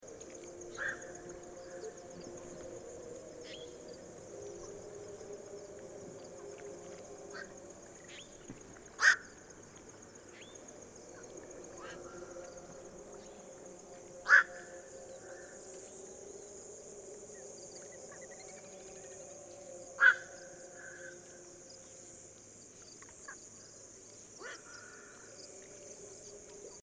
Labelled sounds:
Black-crowned Night Heron (Nycticorax nycticorax)
- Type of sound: flight call
- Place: Marabah, Ragal Almaa, Aseer Province, Saudi Arabia
- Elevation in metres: 340
- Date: 2022-08-20 19:00